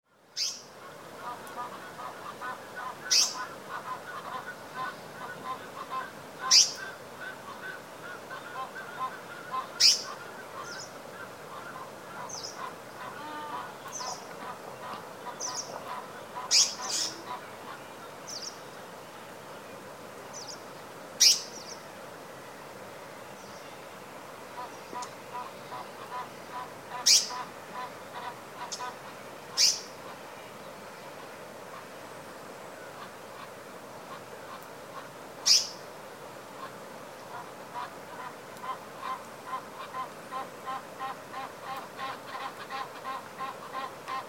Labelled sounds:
African Paradise Flycatcher (Terpsiphone viridis)
- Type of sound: call
- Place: Mjejane Private Game Reserve, Hectorspruit, Mpumalanga, South Africa
- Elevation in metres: 220
- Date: 2016-06-18 14:30
- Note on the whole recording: Fairly long (but not excessively long) tail suggests a non-br. male? Birds are resident at these low altitudes, but have already vacated the higher-lying parts of South Africa